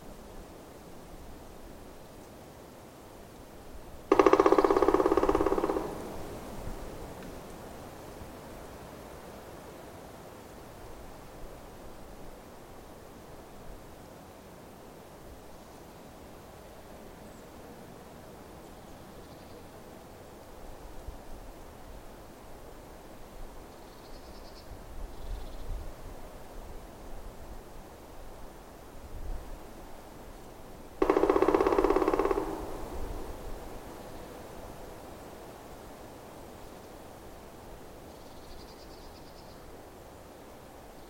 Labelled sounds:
Black Woodpecker (Dryocopus martius)
- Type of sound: drumming
- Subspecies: martius
- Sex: female
- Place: Gmina Czosnów, nowodworski, mazowieckie, Poland
- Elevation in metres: 0
- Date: 2016-02-05 09:00
- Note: The female drummed into male. Male responded but far from she, there is no record. Old pine forest with dead oaks